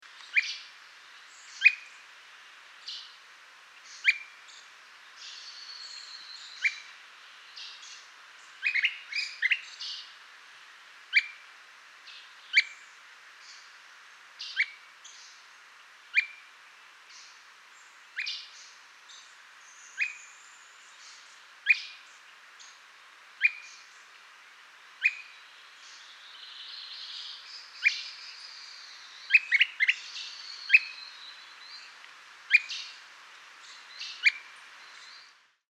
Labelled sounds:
Brown-crested Flycatcher (Myiarchus tyrannulus)
- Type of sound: call
- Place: Calilegua NP, Jujuy, Argentina
- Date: 2013-10-21 08:00